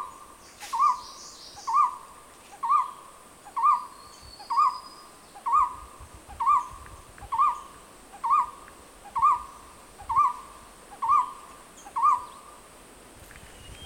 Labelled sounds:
Golden-throated Barbet (Psilopogon franklinii)
- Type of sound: song